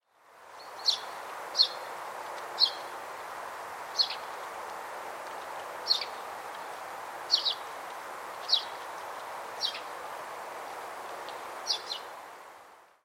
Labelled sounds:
Eurasian Tree Sparrow (Passer montanus)
- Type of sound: call
- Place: Torpparinmäki, Helsinki, Uusimaa, Finland
- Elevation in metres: 20
- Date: 2015-10-23 12:00